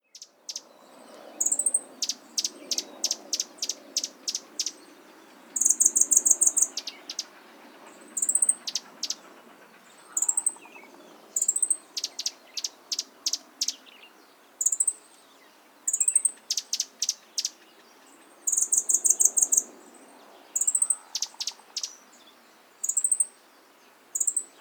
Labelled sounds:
Red Fody (Foudia madagascariensis)
- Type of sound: call
- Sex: female
- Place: Forêt Domaniale de Saint-Paul, Saint-Paul, Reunion Island, France
- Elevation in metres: 10
- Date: 2017-09-25 09:20